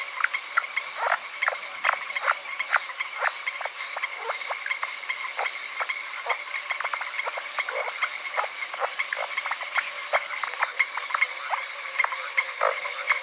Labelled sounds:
Vaillant's frog (Lithobates vaillanti)
- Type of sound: advertisement call
- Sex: male
- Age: adult
- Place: Los Chiles, Los Chiles, Alajuela Province, Costa Rica
- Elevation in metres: 30
- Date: 2014-08-11 20:16